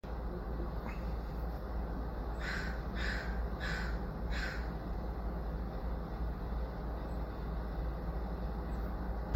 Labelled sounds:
American Crow (Corvus brachyrhynchos)
- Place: North Vancouver, Metro Vancouver, British Columbia, Canada
- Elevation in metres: 300
- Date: 2023-08-03 18:30